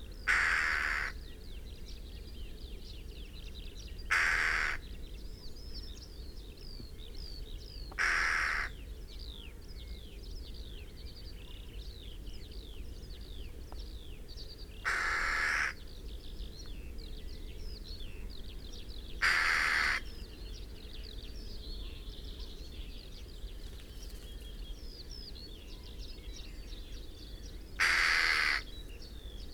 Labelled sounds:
Western Jackdaw (Coloeus monedula)
- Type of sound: call